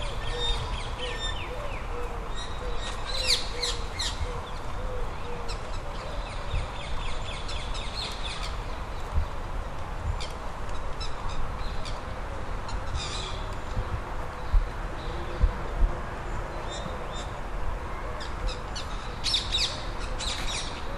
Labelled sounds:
Rose-ringed Parakeet (Psittacula krameri)
- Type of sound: call